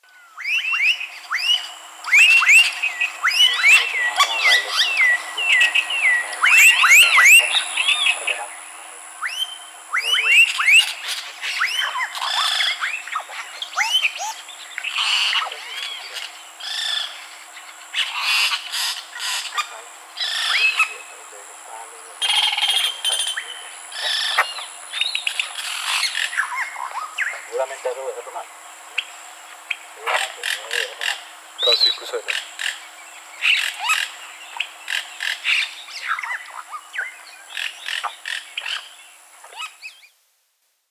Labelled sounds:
Yellow-rumped Cacique (Cacicus cela)
- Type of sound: call, song
- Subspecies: cela
- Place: Finca La Bretaña, Vereda Guaracuara, San Luis de Palenque, Casanare, Colombia
- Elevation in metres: 190
- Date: 2012-07-08 09:30